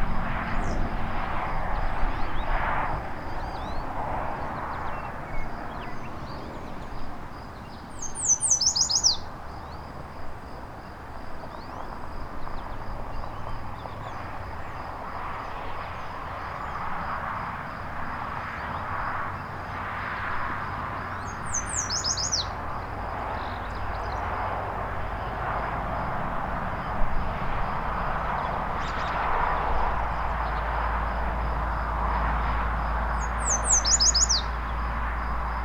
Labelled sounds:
American Yellow Warbler (Setophaga aestiva)
- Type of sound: song